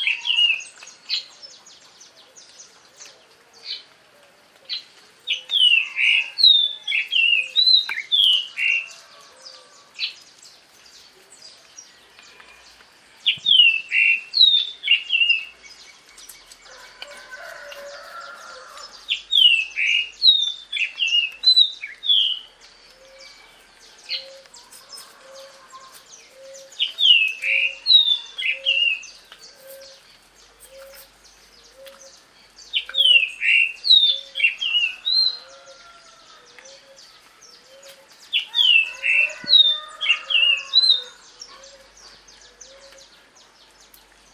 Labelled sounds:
Variable Oriole (Icterus pyrrhopterus)
- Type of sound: song